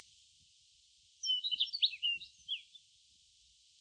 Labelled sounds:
Rustic Bunting (Emberiza rustica)
- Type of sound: song
- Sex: male
- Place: Undisclosed location, Norway
- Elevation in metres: 600
- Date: 2023-06-04 06:05
- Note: Recorded: • Song, duudi-dideli-duu-di-tiu • Recorded from a distance of >75m. General observations: • High-altitude swamp spruce forest, with significant water flow along the streambed. The area bordered flatlands characterized by logging, with elements of marshland. • Sunny weather with occasional breaks. • Temperature: 6,9°C/44.4°F. Gentle wind. Recording equipment: • iPhone